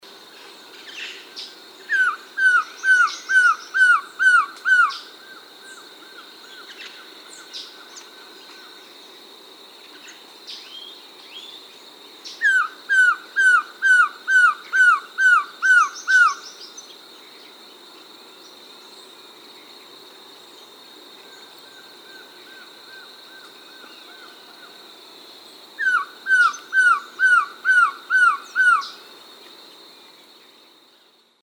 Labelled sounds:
Black-throated Trogon (Trogon rufus)
- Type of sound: Song
- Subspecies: chrysochloros
- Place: Serra do Mar State Park. Caraguatatuba., Brazil
- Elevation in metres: 780
- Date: 2002-06-12 06:56